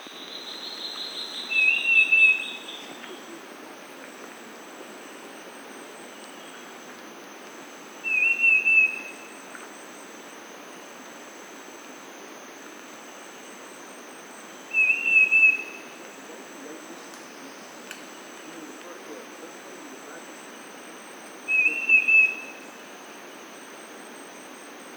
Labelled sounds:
White-breasted Wood Wren (Henicorhina leucosticta)
- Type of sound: song
- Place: Canopy Tower, Panama
- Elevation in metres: 220
- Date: 2022-11-25 10:30
- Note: Editing: High-pass filter. Some manually removed click, non overlapping on song/call